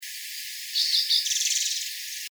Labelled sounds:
Spotted Towhee (Pipilo maculatus)
- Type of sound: song
- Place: El Diamante, Arteaga, Coahuila de Zaragoza, Mexico
- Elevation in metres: 2200
- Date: 2021-06-27 11:09